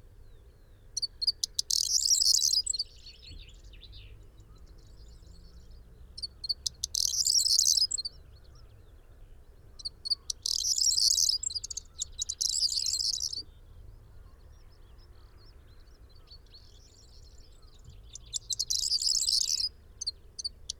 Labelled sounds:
Corn Bunting (Emberiza calandra)
- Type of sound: song